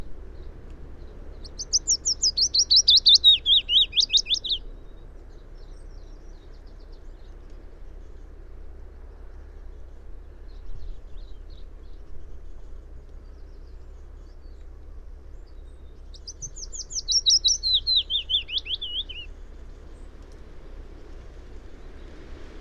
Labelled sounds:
Willow Warbler (Phylloscopus trochilus)
- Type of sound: song
- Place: Derrynafinnia, County Cork, Ireland
- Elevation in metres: 0
- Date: 2021-04-17 10:00